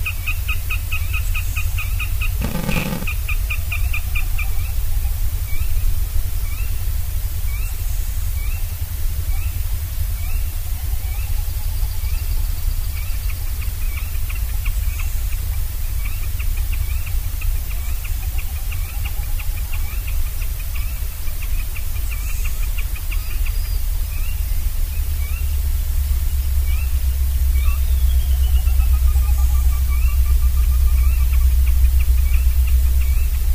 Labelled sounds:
Wilson's Snipe (Gallinago delicata)